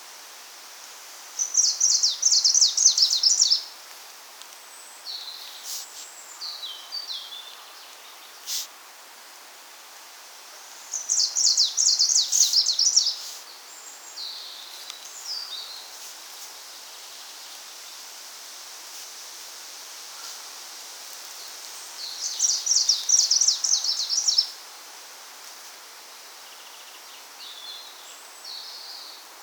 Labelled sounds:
Greenish Warbler (Phylloscopus trochiloides)
- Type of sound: song
- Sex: male
- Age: adult
- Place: Hel, Puck County, Pomeranian Voivodeship, Poland
- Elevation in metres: 10
- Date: 2023-06-10 08:00